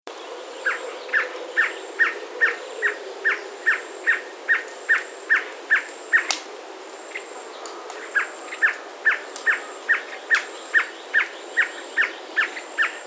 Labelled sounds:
Black-crested Antshrike (Sakesphorus canadensis)
- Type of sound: song
- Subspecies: intermedius
- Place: near Bruzual, Barinas, Venezuela
- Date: 2007-01-08 12:30
- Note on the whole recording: an alternate song type